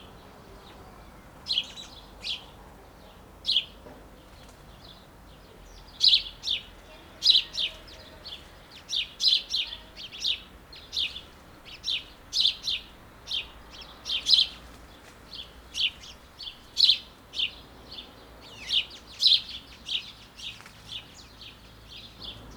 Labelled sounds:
House Sparrow (Passer domesticus)